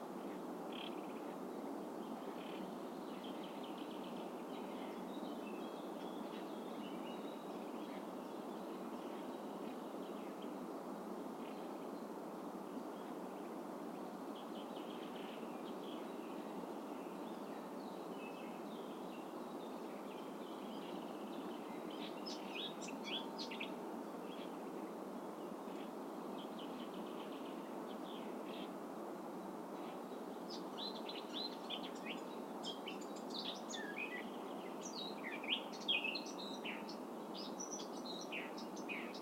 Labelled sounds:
Eurasian Blackcap (Sylvia atricapilla)
- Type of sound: song